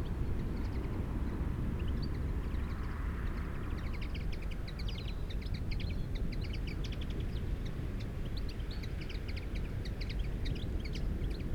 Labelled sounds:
European Goldfinch (Carduelis carduelis)